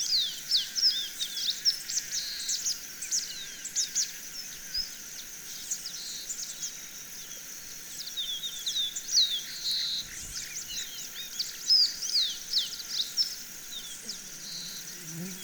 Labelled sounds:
Copper Seedeater (Sporophila bouvreuil)
- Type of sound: song